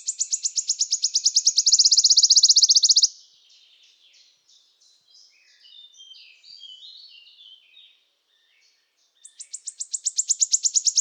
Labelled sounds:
Wood Warbler (Phylloscopus sibilatrix)
- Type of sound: song